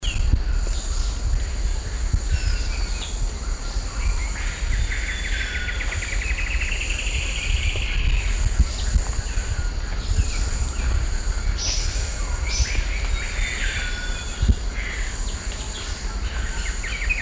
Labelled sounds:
Pygmy Antwren (Myrmotherula brachyura)
- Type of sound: song
- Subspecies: brachyura
- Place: Orellana: 'Maxus' road km 37 (27 km SSE Pompeya), Ecuador
- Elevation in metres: 250
- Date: 1994-10-28